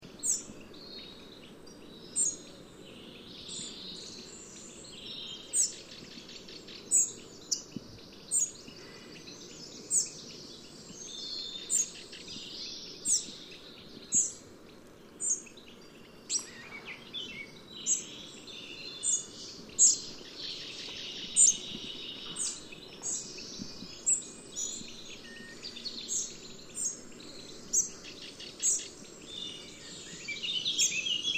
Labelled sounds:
Spotted Flycatcher (Muscicapa striata)
- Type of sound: song
- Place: Torrent de Masquefa, Spain
- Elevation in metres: 180
- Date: 2015-05-24 09:14